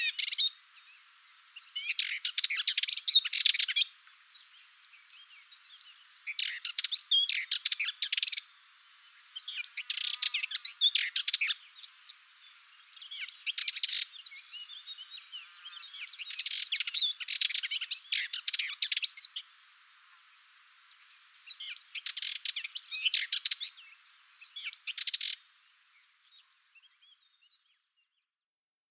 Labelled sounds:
Sardinian Warbler (Curruca melanocephala)
- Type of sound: song